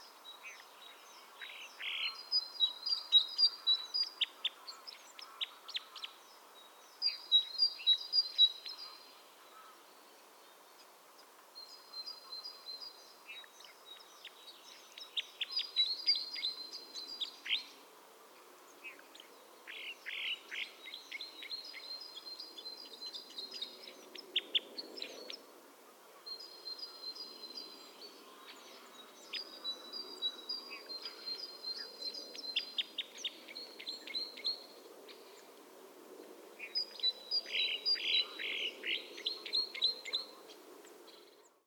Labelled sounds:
Red Crossbill (Loxia curvirostra)
- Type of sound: song